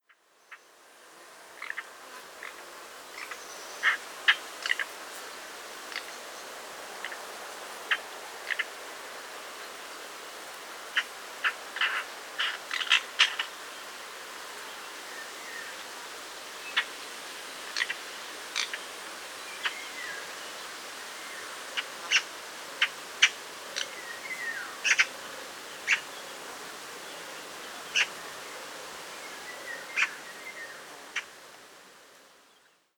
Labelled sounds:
Eurasian Magpie (Pica pica)
- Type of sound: call
- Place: Cave di Valeggio sul Mincio, Verona, Veneto, Italy
- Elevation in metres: 50
- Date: 2013-06-23 12:00